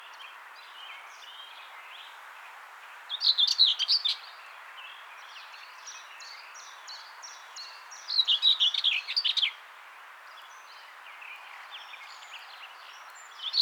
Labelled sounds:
Common Whitethroat (Curruca communis)
- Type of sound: song
- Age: adult
- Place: De Held, Groningen, Netherlands
- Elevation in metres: 0
- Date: 2022-05-10 20:00